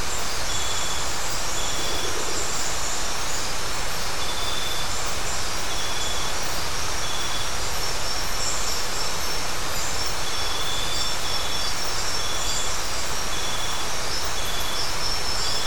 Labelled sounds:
Band-bellied Owl (Pulsatrix melanota)
- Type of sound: song